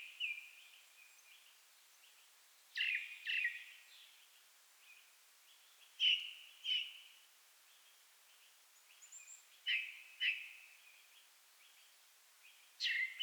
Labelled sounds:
Ring Ouzel (Turdus torquatus)
- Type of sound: song